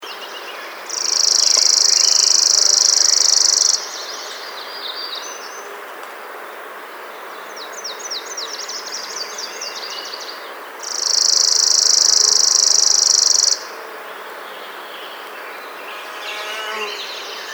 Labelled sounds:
Chipping Sparrow (Spizella passerina)
- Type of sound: song
- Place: Foresthill Divide Road, Placer County, California, United States
- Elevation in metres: 1800
- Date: 2023-06-02 09:37